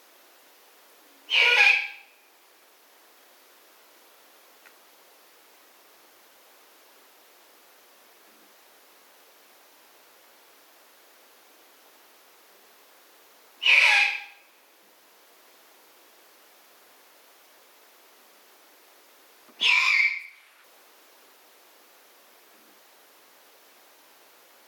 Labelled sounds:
Great Horned Owl (Bubo virginianus)
- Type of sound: begging call